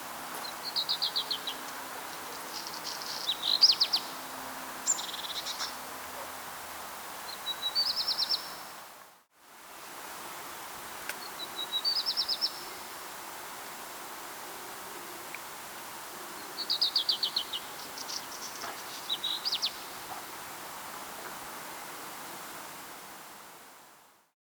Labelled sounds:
Black Redstart (Phoenicurus ochruros)
- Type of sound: song
- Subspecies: gibraltariensis
- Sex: male
- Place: Queen Elizabeth Olympic Park, Stratford, United Kingdom
- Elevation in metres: 0
- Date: 2018-05-20 07:00
- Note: Singing from high up on a crane near the Velodrome